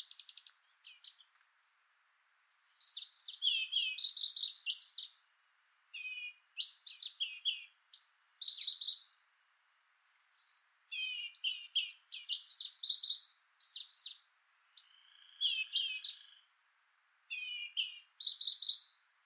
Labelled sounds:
Orange-bellied Euphonia (Euphonia xanthogaster)
- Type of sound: song